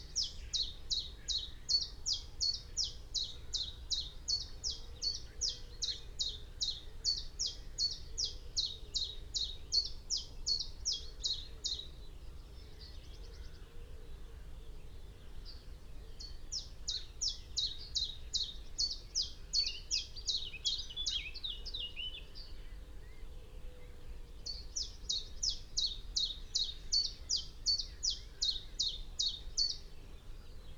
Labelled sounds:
Carrion Crow (Corvus corone)